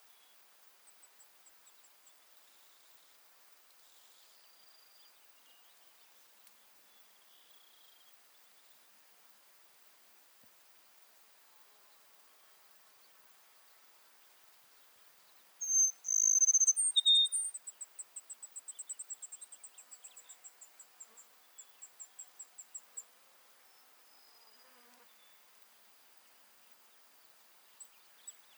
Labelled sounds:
Cassin's Sparrow (Peucaea cassinii)